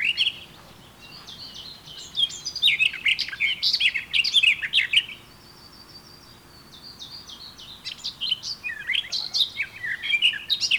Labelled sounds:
Garden Warbler (Sylvia borin)
- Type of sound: song